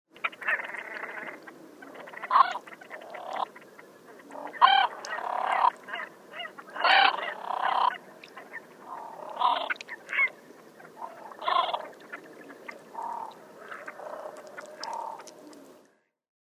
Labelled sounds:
Great Crested Grebe (Podiceps cristatus)
- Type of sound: song
- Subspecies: cristatus
- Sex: male
- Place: Serwy Lake, Gmina Płaska, Powiat augustowski, Podlaskie, Poland
- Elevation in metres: 120
- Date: 2018-04-24 18:00
- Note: Lonely male singing to the females on the middle of the open water lake in some kind of arena with the group of birds starting to formating pairs, trying to attract one of females to its part of shore with reedes